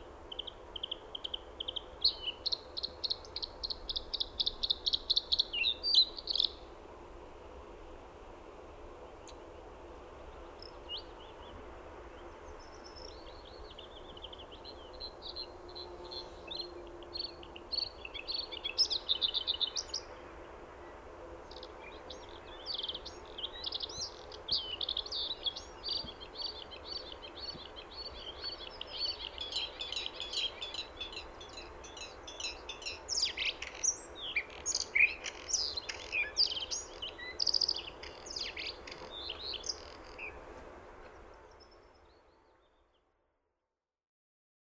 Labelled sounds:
Bluethroat (Luscinia svecica)
- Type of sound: song